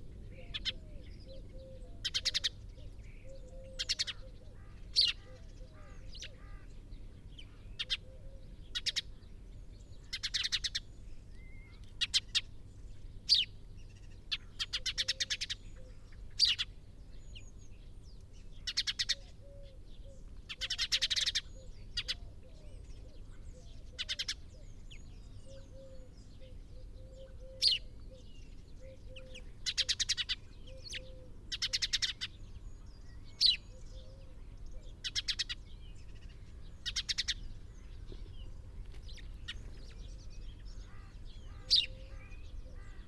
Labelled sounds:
Eurasian Tree Sparrow (Passer montanus)
- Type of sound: call